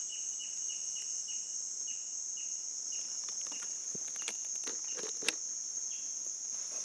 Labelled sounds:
Yellow-billed Jacamar (Galbula albirostris)
- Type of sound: call
- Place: Rio Preto da Eva, State of Amazonas, Brazil
- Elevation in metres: 120
- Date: 2018-07-18 08:01